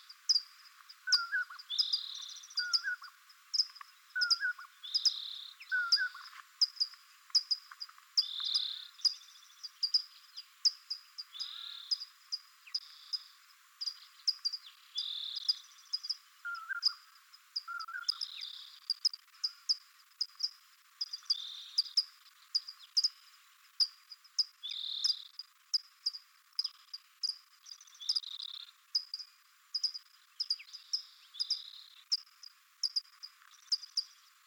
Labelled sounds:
California Towhee (Melozone crissalis)
- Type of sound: call